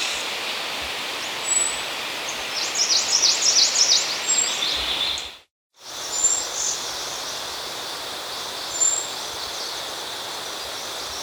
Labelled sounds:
Rufous-bellied Niltava (Niltava sundara)